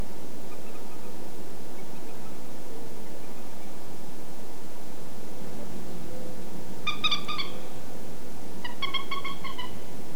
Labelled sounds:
Common Moorhen (Gallinula chloropus)
- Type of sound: nocturnal flight call
- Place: Beaumont-lès-Valence, Drôme, Auvergne-Rhône-Alpes, France
- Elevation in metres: 150
- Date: 2020-04-14 23:23